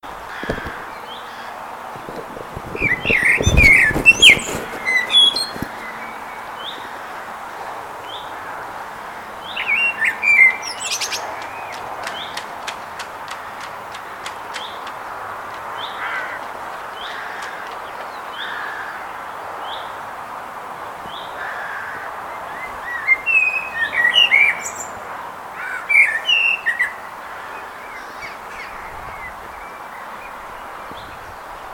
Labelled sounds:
Common Blackbird (Turdus merula)
- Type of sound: song
- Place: Ängavallen Hotel, Skåne, Sweden
- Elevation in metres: 10
- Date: 2019-05-19 19:00